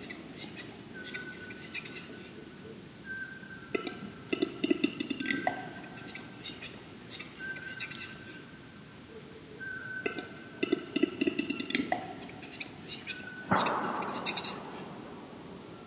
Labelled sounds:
Western Capercaillie (Tetrao urogallus)